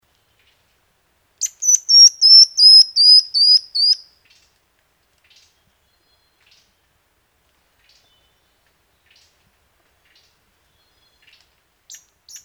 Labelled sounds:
Dusky Leaftosser (Sclerurus obscurior)
- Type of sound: call, song
- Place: Tandayapa Bird Lodge, Pichincha, Ecuador
- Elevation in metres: 1750
- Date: 2010-09-04 06:30